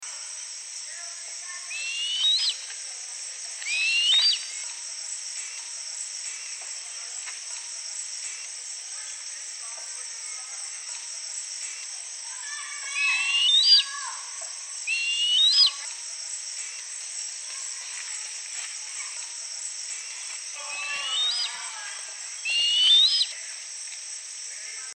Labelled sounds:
Ayres's Hawk-Eagle (Hieraaetus ayresii)
- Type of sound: flight call
- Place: Dzalamyama - s of lodge nr dambo, Central Region, Malawi
- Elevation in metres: 1200
- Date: 2015-12-12 16:00